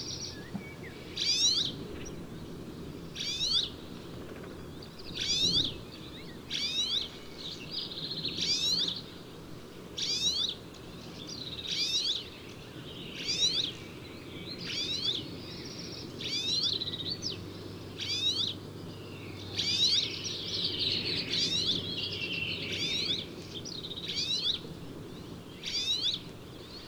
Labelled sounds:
Rock Sparrow (Petronia petronia)
- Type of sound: call